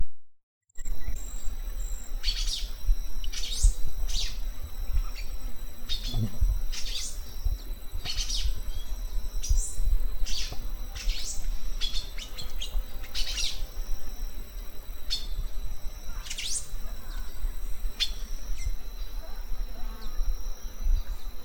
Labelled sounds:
Silver-beaked Tanager (Ramphocelus carbo)
- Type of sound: song
- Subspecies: carbo
- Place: Wayabo, French Guiana
- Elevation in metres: 0
- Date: 2013-08-02 15:00
- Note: Large clearing in a logged secondary forest